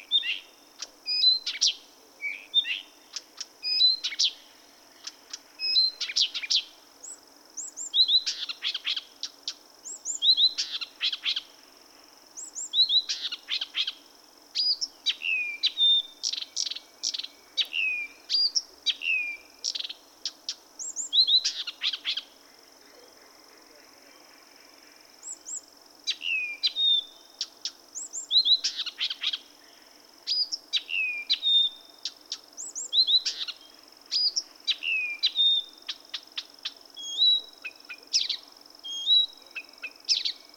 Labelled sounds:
Blyth's Reed Warbler (Acrocephalus dumetorum)